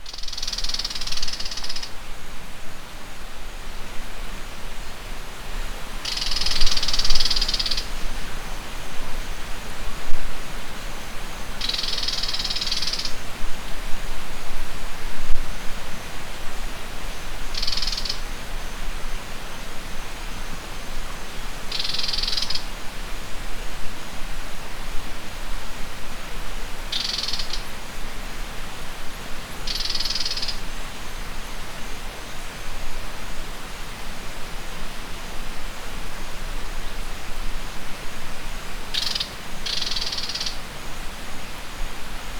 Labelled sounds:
White-breasted Wood Wren (Henicorhina leucosticta)
- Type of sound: call
- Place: Río Mulaba, Santa Fe, Provincia de Veraguas, Panama
- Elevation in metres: 340
- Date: 2019-02-21 08:22
- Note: Churring